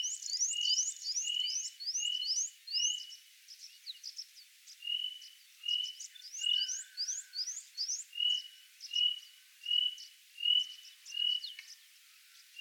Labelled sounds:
Barred Wren-Warbler (Calamonastes fasciolatus)
- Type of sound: call
- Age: adult
- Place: Maquassi Hills Local Municipality (near Witpoort), Southern DC, North West, South Africa
- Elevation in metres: 1400
- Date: 2020-03-22 06:00
- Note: Bird calling from top of tree early morning. Noise reduced